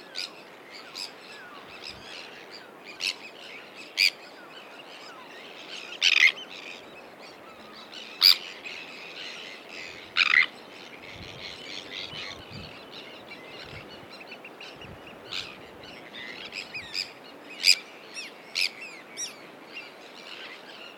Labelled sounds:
Sandwich Tern (Thalasseus sandvicensis)
- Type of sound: call